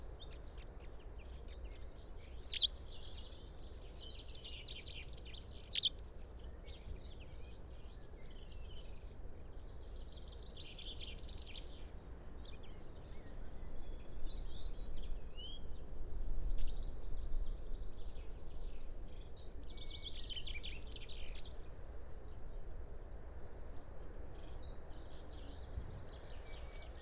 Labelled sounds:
Eurasian Tree Sparrow (Passer montanus)
- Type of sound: call
- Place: Ryedale District (near West Heslerton), North Yorkshire, England, United Kingdom
- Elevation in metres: 170
- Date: 2017-03-22 06:51